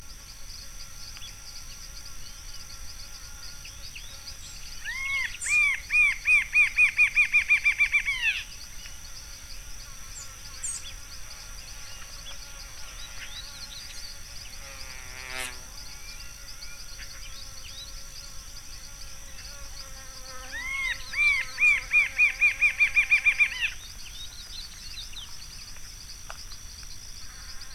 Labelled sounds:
Rufous-winged Antshrike (Thamnophilus torquatus)